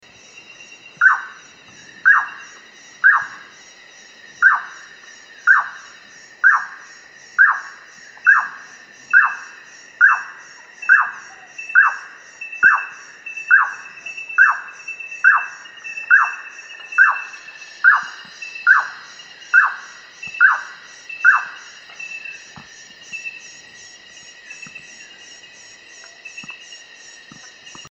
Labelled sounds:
Brown Nightjar (Veles binotatus)
- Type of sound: song
- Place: Kakum NP (walkway), Ghana
- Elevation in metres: 220
- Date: 2016-04-07